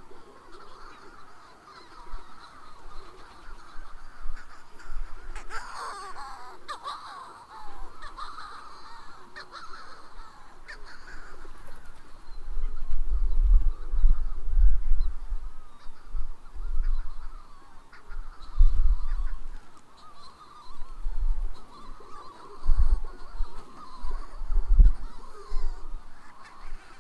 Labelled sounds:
Manx Shearwater (Puffinus puffinus)